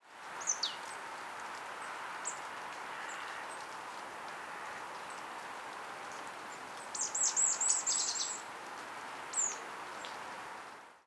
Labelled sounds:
Marsh Tit (Poecile palustris)
- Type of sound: alarm call, call
- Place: Bludesch, Bludenz, Vorarlberg, Austria
- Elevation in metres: 600
- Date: 2021-12-03 10:15
- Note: Blue Tit + Marsh Tit foraging in the canopy of trees (focus Mic on BT, MT not far away), calls when a bigger bird flies over, I have not seen it very well, a crow I guess, so I think it was false alarm